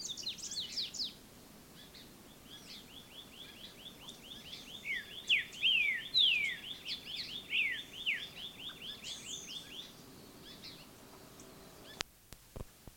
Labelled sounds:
Streaked Saltator (Saltator striatipectus)
- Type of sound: song